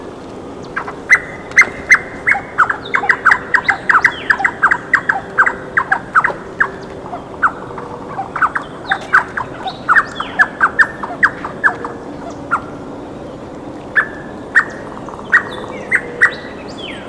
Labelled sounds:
Bicolored Wren (Campylorhynchus griseus)
- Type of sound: song
- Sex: female, male
- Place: Isla Salamanca NNP, Sitionuevo, Magdalena, Colombia
- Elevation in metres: 0
- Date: 2016-04-02 08:00